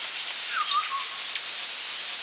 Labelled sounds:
Sunda Scimitar Babbler (Pomatorhinus bornensis)
- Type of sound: song
- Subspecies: bornensis
- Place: Mt Kinabalu National Park, c1350m on main road up to power station, Sabah, Malaysia
- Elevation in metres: 1600
- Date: 1982-11-05 06:30
- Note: Inside forest along Power Station Road